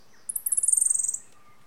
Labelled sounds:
Rifleman (Acanthisitta chloris)
- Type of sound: alarm call, call, trill
- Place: Boundary Stream Mainland Island Reserve (near Tutira), Hastings District, Hawke's Bay, New Zealand
- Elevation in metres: 750
- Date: 2018-11-23 16:50